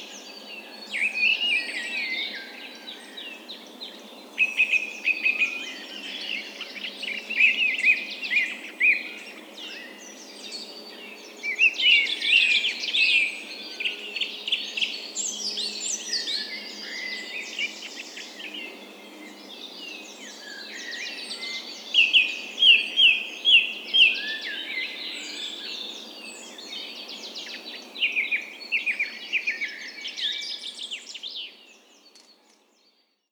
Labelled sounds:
Song Thrush (Turdus philomelos)
- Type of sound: song